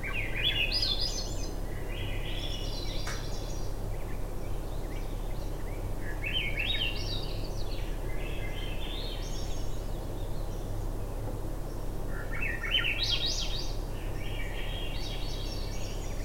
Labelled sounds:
Swainson's Thrush (Catharus ustulatus)
- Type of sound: song